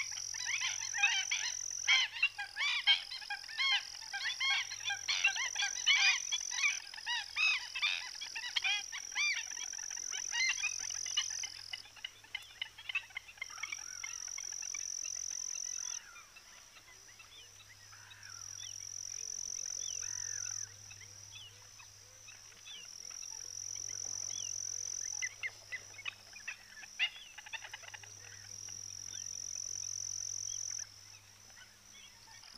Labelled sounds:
Black-winged Stilt (Himantopus himantopus)